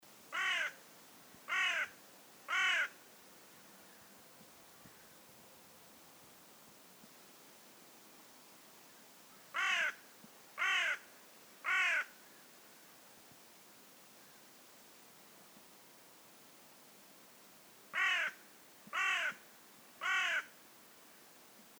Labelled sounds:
Carrion Crow (Corvus corone)
- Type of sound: call
- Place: Cottessen, Zuid-Limburg, Netherlands
- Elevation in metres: 150
- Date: 2010-06-15 22:30